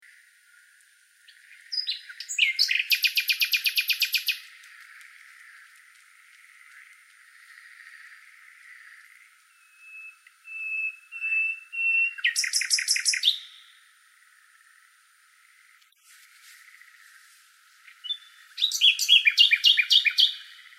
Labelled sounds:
Common Nightingale (Luscinia megarhynchos)
- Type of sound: song
- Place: Amsterdam, Amsterdam, Noord-Holland, Netherlands
- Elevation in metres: 0
- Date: 2016-03-24 16:00
- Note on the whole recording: In the background we hear the sound of frogs. Recording by Piet